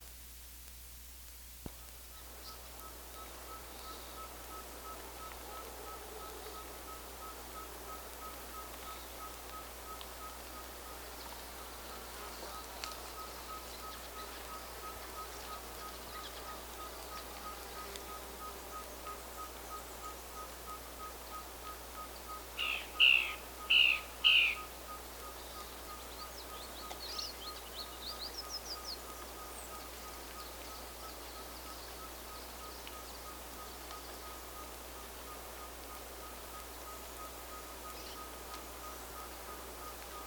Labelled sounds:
Andean Pygmy Owl (Glaucidium jardinii)
- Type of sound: song
- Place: Finca el Vergel, Vereda Toche, limite entre Cajamarca y Salento entre Quindio y Tolima, Colombia
- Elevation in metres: 3500
- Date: 2008-05-04 07:00
- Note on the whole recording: Ref OHM025B 1252. En bosque altoandino. 50m del Mic. Vocalización Natural. Camino hacia la Primavera. Grabaciones realizadas en compañía de Diego Duque Montoya